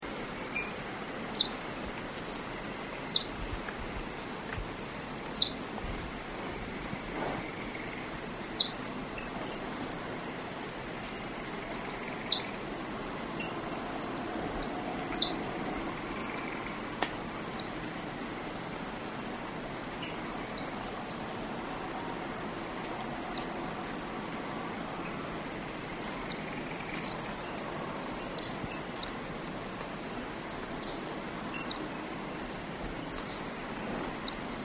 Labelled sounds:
Rufous-breasted Chat-Tyrant (Ochthoeca rufipectoralis)
- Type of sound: dawn song
- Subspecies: rufipectoralis
- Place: Corani high, Cochabamba, Bolivia
- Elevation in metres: 2600
- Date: 1992-08-27
- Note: At dawn. Still too dark to see any birds